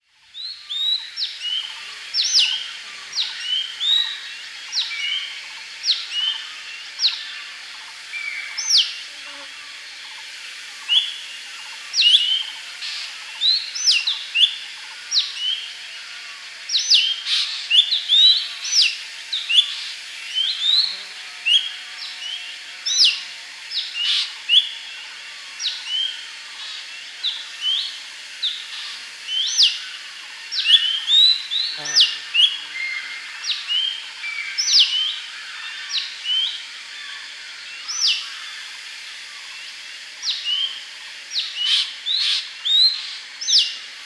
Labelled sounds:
Ashy Drongo (Dicrurus leucophaeus)
- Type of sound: call, song
- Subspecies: bondi
- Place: Thikhong Substation, Thung Yai Naresuan Wildlife Sanctuary, Thailand
- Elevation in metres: 800
- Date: 2017-04-15 18:45